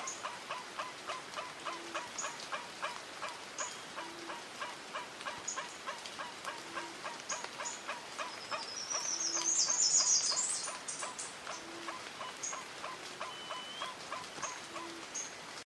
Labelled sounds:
Bearded Guan (Penelope barbata)
- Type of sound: alarm call